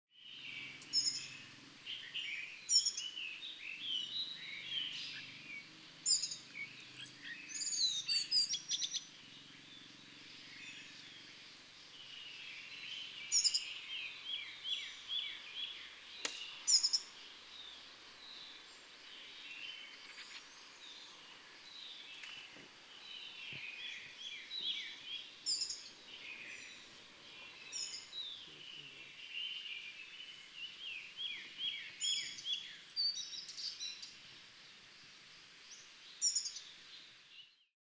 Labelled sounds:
Asian Brown Flycatcher (Muscicapa dauurica)
- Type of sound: call
- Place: Mohan area, Corbett NP buffer zone, Uttarakhand, India
- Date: 2019-04-10 17:30
- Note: Call and short song